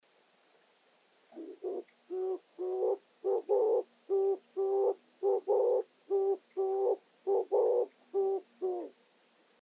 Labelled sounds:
Oriental Turtle Dove (Streptopelia orientalis)
- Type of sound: call
- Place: zhejiang, China
- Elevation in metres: 50
- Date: 2023-11-24 16:30
- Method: in net